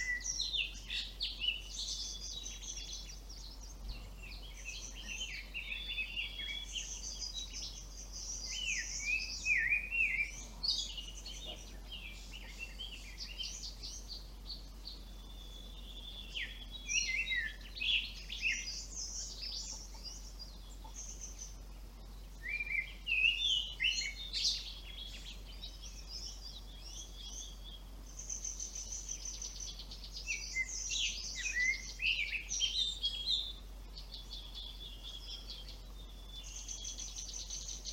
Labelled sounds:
Grey-winged Blackbird (Turdus boulboul)